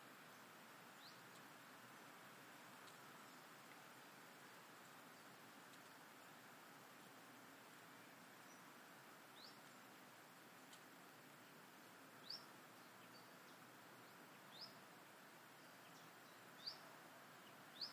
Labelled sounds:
Common Chiffchaff (Phylloscopus collybita)